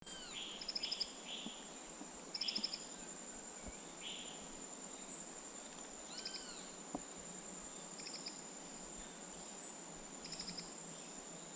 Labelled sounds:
Swallow-winged Puffbird (Chelidoptera tenebrosa)
- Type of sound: song
- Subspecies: brasiliensis
- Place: RPPN Estação Veracel, Porto Seguro, Bahia, Brazil
- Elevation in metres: 90
- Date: 2013-10-20 16:00